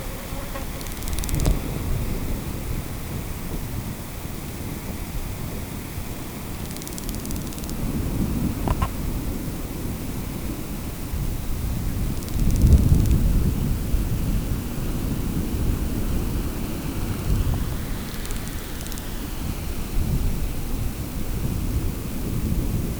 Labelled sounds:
Sphingonotus ganglbaueri
- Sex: male
- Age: adult
- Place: Ras Momi, Yemen
- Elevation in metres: 10
- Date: 2010-11-03 08:07
- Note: RecRF10191